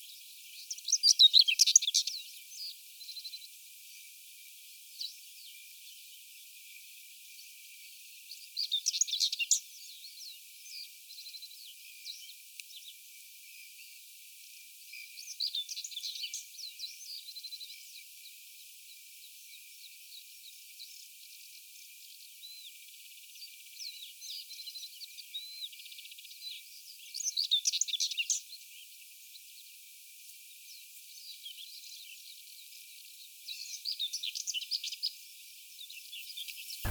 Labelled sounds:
Common Whitethroat (Curruca communis)
- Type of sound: song